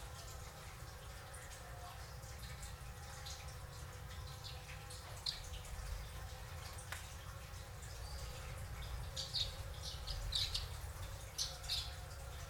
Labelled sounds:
Eurasian Crag Martin (Ptyonoprogne rupestris)